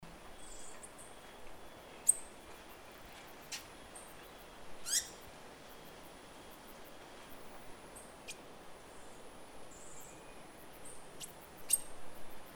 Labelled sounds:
Scarlet-thighed Dacnis (Dacnis venusta)
- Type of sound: call, song
- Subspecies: venusta
- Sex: male
- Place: Altos del Torreón, Altos de Cerro Azul, Panama
- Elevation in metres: 800
- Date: 2015-05-10 13:30
- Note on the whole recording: Male making single-note calls with a little snatch of song at the end. Some wind noise